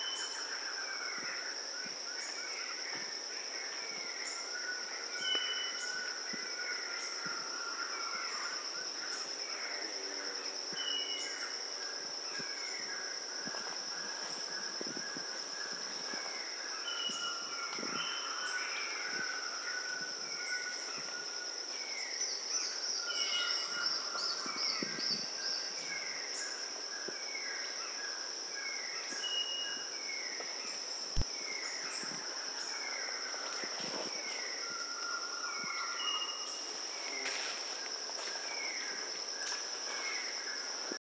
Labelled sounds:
Southern Nightingale-Wren (Microcerculus marginatus)
- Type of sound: song